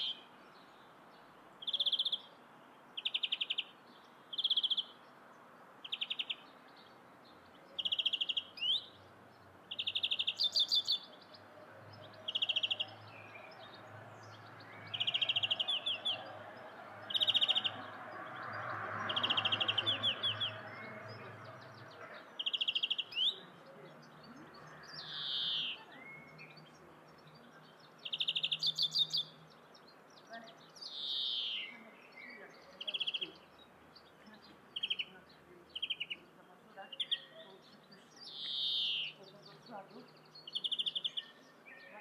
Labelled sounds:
European Greenfinch (Chloris chloris)
- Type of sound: song